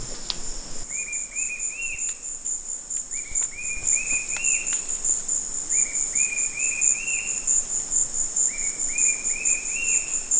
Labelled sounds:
Bright-rumped Attila (Attila spadiceus)
- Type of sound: song
- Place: Bosque de los Carpinteros - San Jorge/Morelia, Caquetá, Colombia
- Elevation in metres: 260
- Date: 2023-08-13 09:00